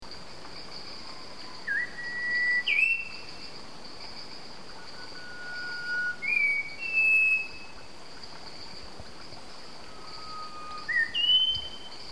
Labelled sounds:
Bougainville Bush Warbler (Horornis haddeni)
- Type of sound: song
- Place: Panguna, Bougainville Island, Solomon Islands, Papua New Guinea
- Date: 2009-07-14
- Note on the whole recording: short version of longer recording. Long version uploaded soon